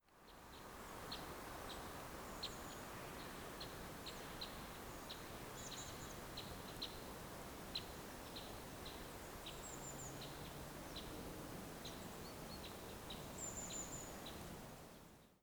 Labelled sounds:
Red Crossbill (Loxia curvirostra)
- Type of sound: flight call
- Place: Naturpark Stromberg-Heuchelberg, Baden-Württemberg, Germany
- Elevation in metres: 380
- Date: 2016-12-27 12:45
- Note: Type D. Flight over mixed forest